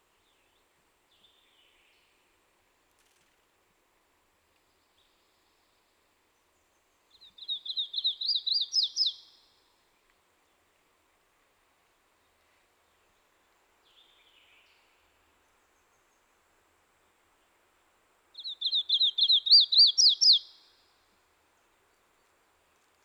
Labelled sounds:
Bahama Warbler (Setophaga flavescens)
- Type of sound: song